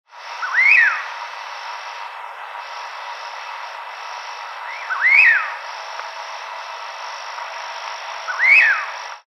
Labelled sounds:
Pauraque (Nyctidromus albicollis)
- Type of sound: song
- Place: Colombia, Tolima, Ibagué, Chucuni
- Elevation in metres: 750
- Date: 2007-02-17 18:30